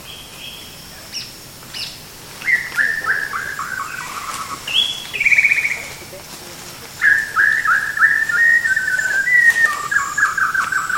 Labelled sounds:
White-browed Shama (Copsychus luzoniensis)
- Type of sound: call, song
- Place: Mount Makiling, Luzon, Philippines
- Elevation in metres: 1000
- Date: 2016-02-21 09:30